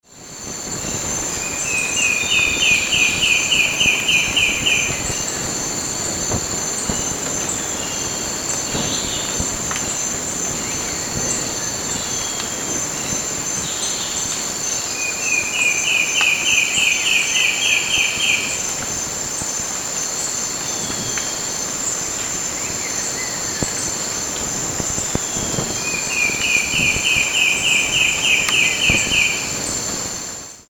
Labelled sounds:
Sooty Antbird (Percnostola fortis)
- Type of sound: song
- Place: ExplorNapo and ACTS, Loreto, Peru
- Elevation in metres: 100
- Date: 2011-08-10 7:10